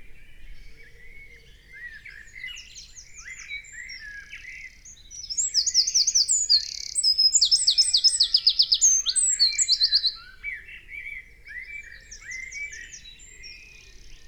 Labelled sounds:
Eurasian Wren (Troglodytes troglodytes)
- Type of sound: song